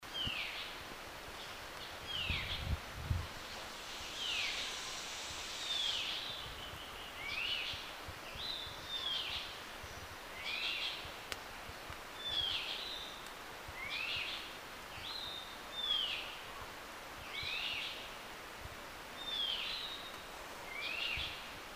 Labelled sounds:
Black-bellied Cuckooshrike (Edolisoma montanum)
- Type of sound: song
- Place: Kumul Lodge, Enga province, Papua New Guinea
- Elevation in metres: 2500
- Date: 2009-08-09 09:00